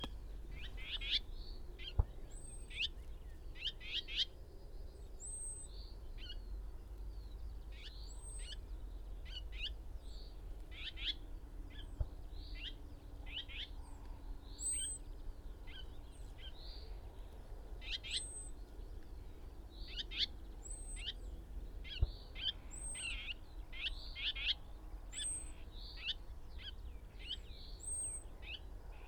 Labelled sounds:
Common Whitethroat (Curruca communis)
- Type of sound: call
- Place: Ryedale District (near Helperthorpe), North Yorkshire, England, United Kingdom
- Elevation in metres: 90
- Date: 2016-05-04 08:14